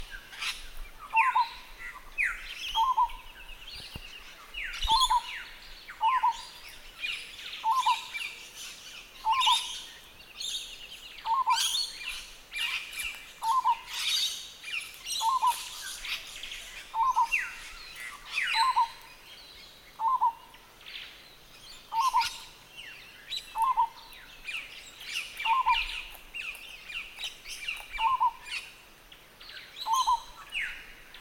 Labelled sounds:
Peaceful Dove (Geopelia placida)
- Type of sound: song
- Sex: male
- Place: Crystal Creek, Townsville City, Queensland, Australia
- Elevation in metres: 50
- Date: 2019-12-06 16:06